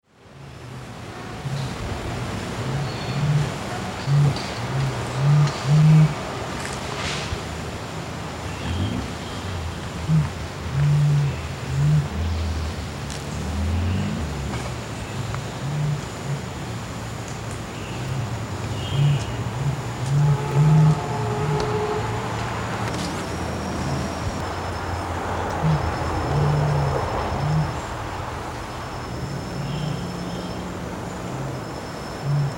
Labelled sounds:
Helmeted Curassow (Pauxi pauxi)
- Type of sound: song
- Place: Henri Pittier Nat. Park, Venezuela
- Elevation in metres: 1200
- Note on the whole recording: Recorded from the road just north of Rancho Grande